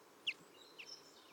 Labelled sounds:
Brambling (Fringilla montifringilla)
- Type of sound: flight call
- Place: Carneville, Manche, Normandie, France
- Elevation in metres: 80
- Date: 2020-11-07 09:00